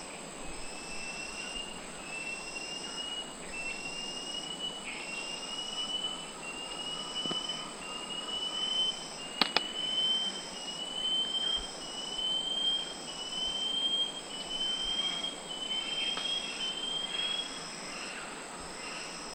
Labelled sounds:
Banded Antbird (Dichrozona cincta)
- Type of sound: song